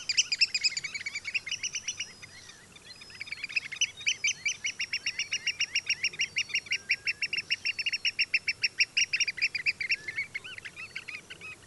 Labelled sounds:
Eurasian Oystercatcher (Haematopus ostralegus)
- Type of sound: flight call